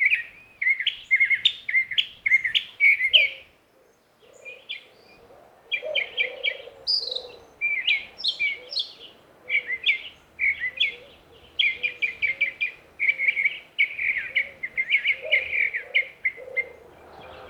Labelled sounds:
Northern Mockingbird (Mimus polyglottos)